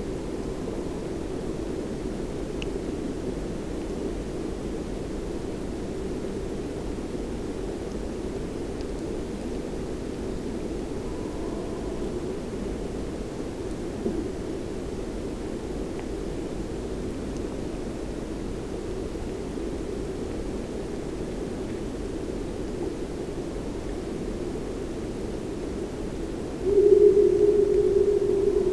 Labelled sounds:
Ural Owl (Strix uralensis)